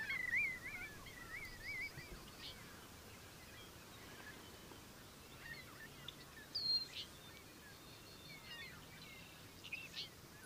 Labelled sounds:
Savannah Sparrow (Passerculus sandwichensis)
- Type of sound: song